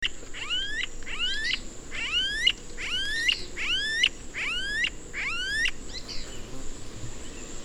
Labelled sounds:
Smooth-billed Ani (Crotophaga ani)
- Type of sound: song
- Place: Munoz, Apure, Venezuela
- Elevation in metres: 80
- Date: 2009-02-23 15:00
- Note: duo